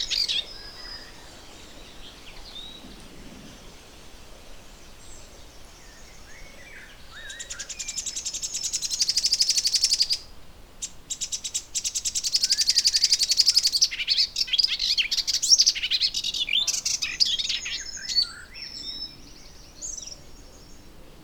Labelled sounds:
Melodious Warbler (Hippolais polyglotta)
- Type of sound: song